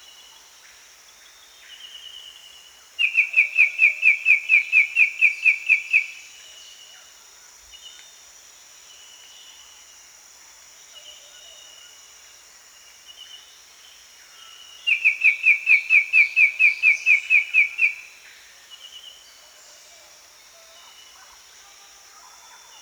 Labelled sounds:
Black-headed Antbird (Percnostola rufifrons)
- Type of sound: song